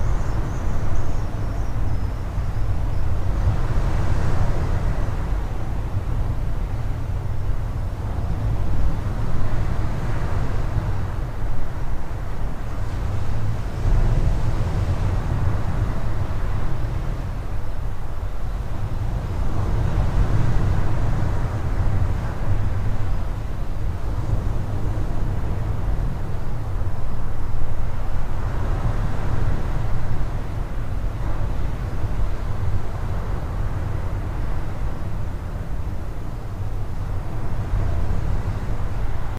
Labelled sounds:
White-rumped Swift (Apus caffer)